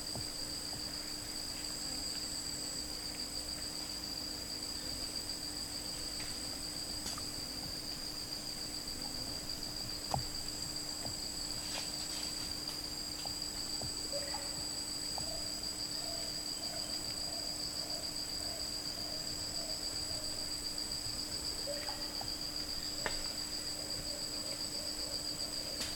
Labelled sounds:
Scarlet-crowned Barbet (Capito aurovirens)